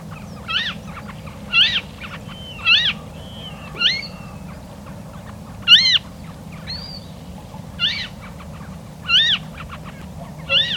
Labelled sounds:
Western Marsh Harrier (Circus aeruginosus)
- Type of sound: call
- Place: Genêts, Manche, Normandie, France
- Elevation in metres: 10
- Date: 2021-11-16 11:00